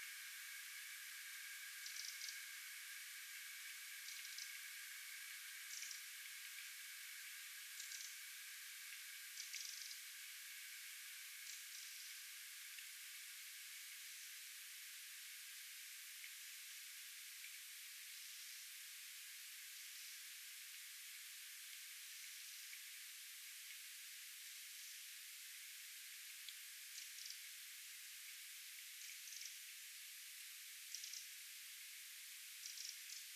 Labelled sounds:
Eurasian Wren (Troglodytes troglodytes)
- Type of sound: call